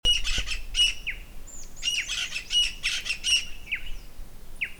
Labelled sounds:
Crested Francolin (Ortygornis sephaena)
- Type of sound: call
- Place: Near Bender Wanaag, Old Hargeisa to Burao Road, Somaliland, Somalia
- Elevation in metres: 1150
- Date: 2011-05-03 10:00